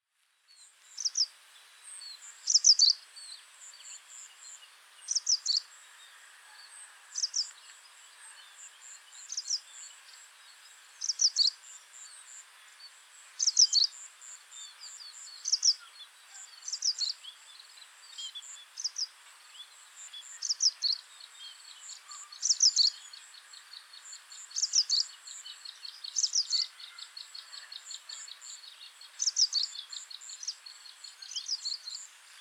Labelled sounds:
Grey-breasted Prinia (Prinia hodgsonii)
- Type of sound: song
- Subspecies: erro
- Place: That Luang Tai, Vientiane Prefecture, Laos
- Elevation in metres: 170
- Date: 2023-08-18 07:40